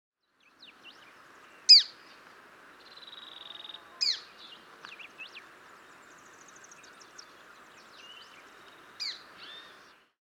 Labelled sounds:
Chaco Earthcreeper (Tarphonomus certhioides)
- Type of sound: call
- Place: Taco Pozo, Chaco, Argentina
- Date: 2013-10-22 08:00